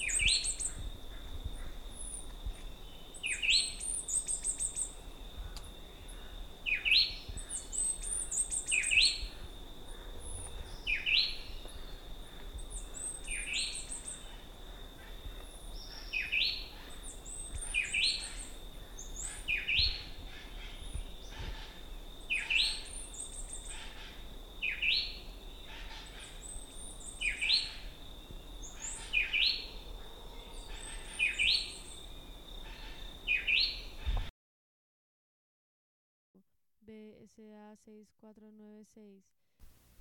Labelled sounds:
Chestnut-capped Brushfinch (Arremon brunneinucha)